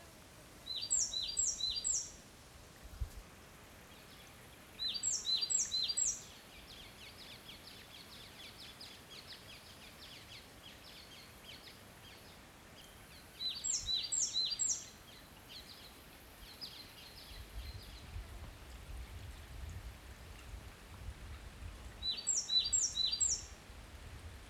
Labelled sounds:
Yellow-bellied Tit (Pardaliparus venustulus)
- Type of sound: song
- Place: West Tianmu Mountain, Hangzhou, Zhejiang, China
- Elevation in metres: 850
- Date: 2023-07-07 07:30